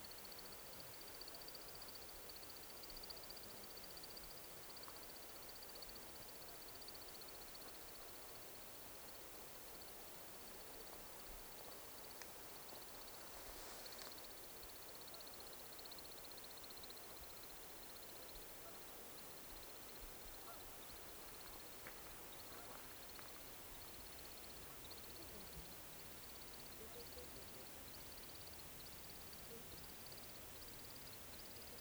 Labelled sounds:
American Woodcock (Scolopax minor)
- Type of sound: song